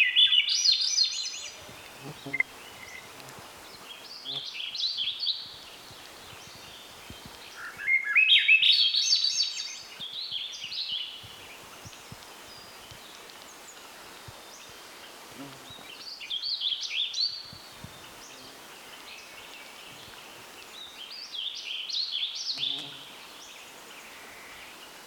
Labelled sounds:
Swainson's Thrush (Catharus ustulatus)
- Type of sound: song